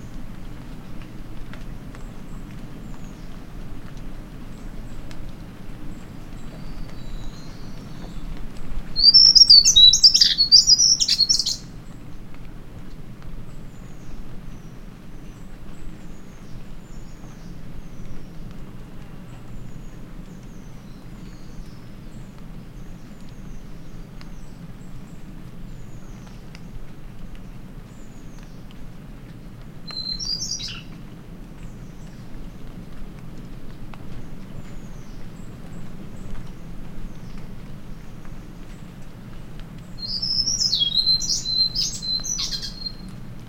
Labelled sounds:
Himalayan Shortwing (Brachypteryx cruralis)
- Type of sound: song